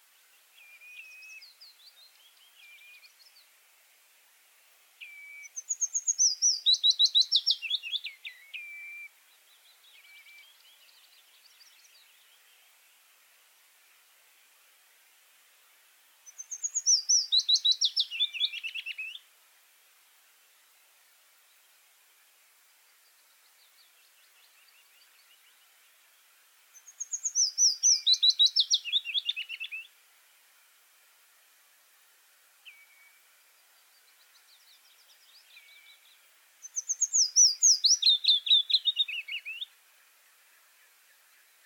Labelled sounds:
Willow Warbler (Phylloscopus trochilus)
- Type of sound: song